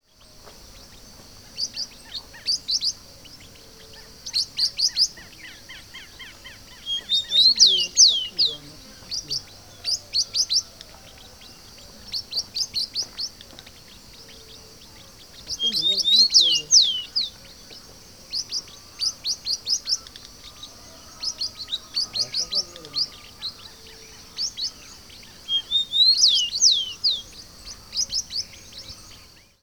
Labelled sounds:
Cobalt-rumped Parrotlet (Forpus xanthopterygius)
- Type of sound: call
- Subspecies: xanthopterygius
- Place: Rio Claro, Rio Claro, São Paulo, Brazil
- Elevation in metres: 600
- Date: 2019-09-29 09:30